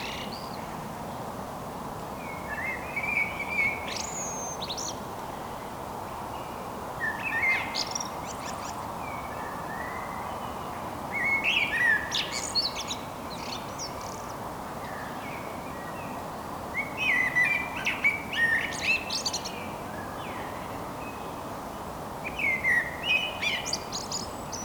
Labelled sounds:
Common Blackbird (Turdus merula)
- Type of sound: song